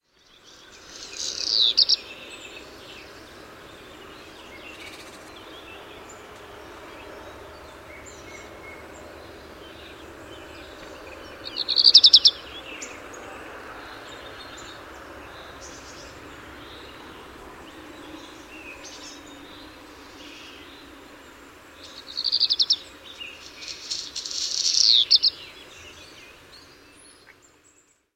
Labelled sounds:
Black Redstart (Phoenicurus ochruros)
- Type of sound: song
- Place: Corenc, France
- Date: 2012-06-15 6:30